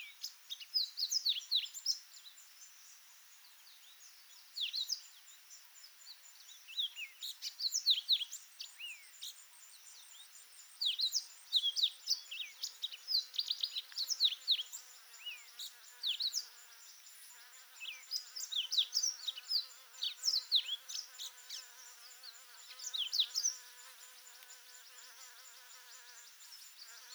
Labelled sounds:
Yellow-fronted Canary (Crithagra mozambica)
- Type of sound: song